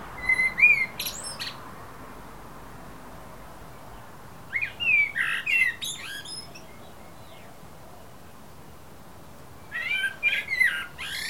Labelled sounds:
Common Blackbird (Turdus merula)
- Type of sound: song